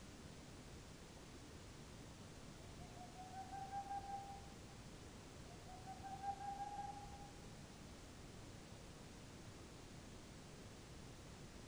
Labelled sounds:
Boreal Owl (Aegolius funereus)
- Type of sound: song